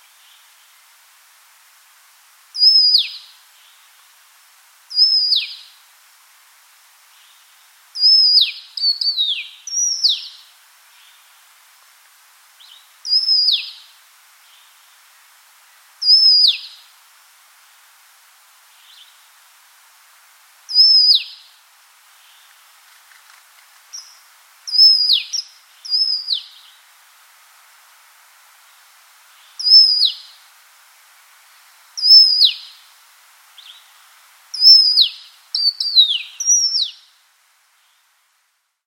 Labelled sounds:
Mountain Wagtail (Motacilla clara)
- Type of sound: call